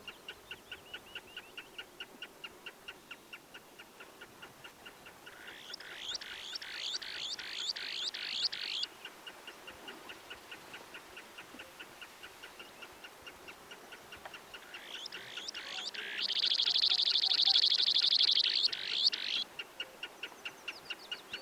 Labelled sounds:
Broad-billed Sandpiper (Calidris falcinellus)
- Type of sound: song